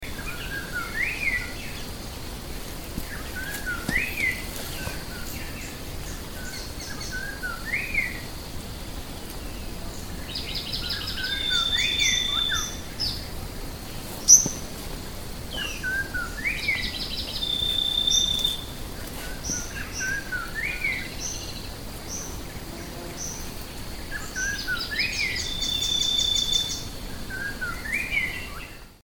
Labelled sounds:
Rwenzori Hill Babbler (Sylvia atriceps)
- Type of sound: song
- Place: Kibira Forest NP (Teza), Burundi
- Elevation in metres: 2160
- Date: 2011-02-06 08:30